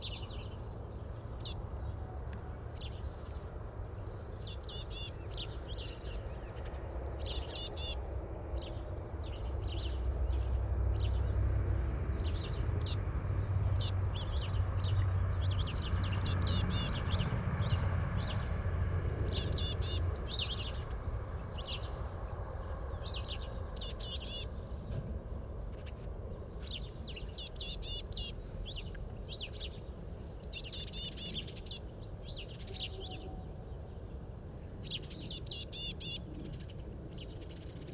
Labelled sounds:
Eurasian Blue Tit (Cyanistes caeruleus)
- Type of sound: call, train passing
- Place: Great Britain (near Saint Mellons), Cardiff, Wales, United Kingdom
- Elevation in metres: 10
- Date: 2023-01-23 11:41